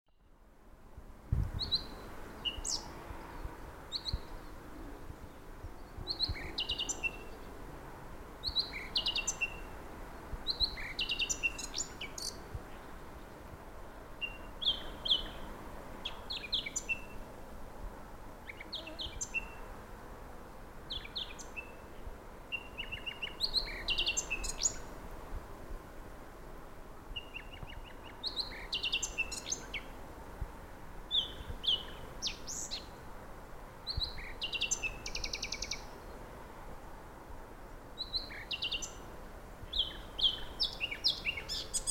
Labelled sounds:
Eurasian Blackcap (Sylvia atricapilla)
- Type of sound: song
- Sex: male
- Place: Fasano (near Selva di Fasano), Provincia di Brindisi, Puglia, Italy
- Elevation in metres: 340
- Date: 2015-07-05 18:00
- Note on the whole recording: Canto territoriale privo delle note flautate più tipiche della specie